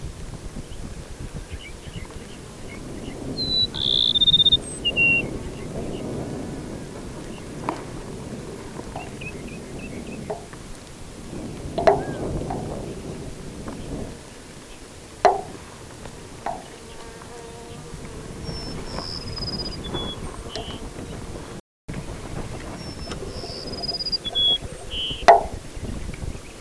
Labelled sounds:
Cassin's Sparrow (Peucaea cassinii)
- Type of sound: song
- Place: Cedar Canyon Road Mile 19, San Bernardino County, California, United States
- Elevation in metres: 1300
- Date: 2019-05-12 11:14